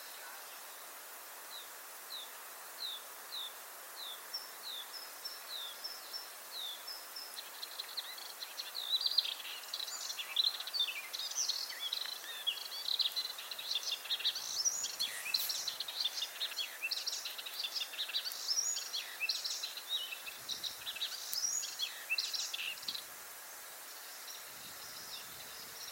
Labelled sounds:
Melodious Warbler (Hippolais polyglotta)
- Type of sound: song
- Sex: male
- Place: Pinhal da Gelfa (near Vila Praia de Âncora), Caminha, Viana do Castelo, Portugal
- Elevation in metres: 10
- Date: 2021-05-29 11:23